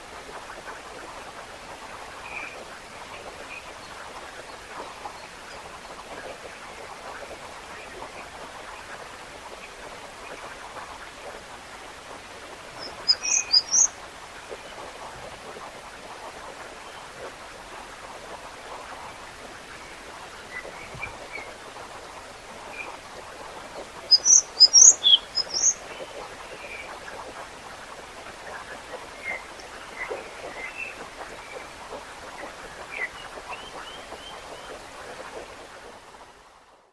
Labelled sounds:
Semicollared Flycatcher (Ficedula semitorquata)
- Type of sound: song